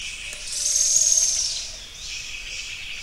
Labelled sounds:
Olivaceous Woodcreeper (Sittasomus griseicapillus)
- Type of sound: song
- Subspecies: sylvioides
- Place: Bonampak, Chiapas, Mexico
- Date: 2003-04-10 07:15
- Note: ID certainty 90%. (Archiv. tape 163 side B track 16 seq. A)